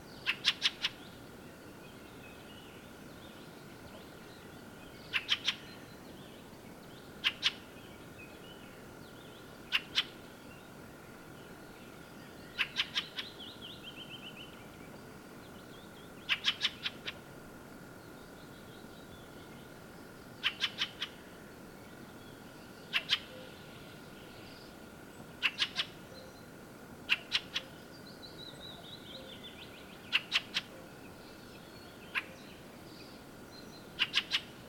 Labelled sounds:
Fieldfare (Turdus pilaris)
- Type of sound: song
- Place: Mścichy, Gmina Radziłów, grajewski, podlaskie, Poland
- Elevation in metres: 100
- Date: 2022-06-05 20:40
- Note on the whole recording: marsh, isolated bushes and trees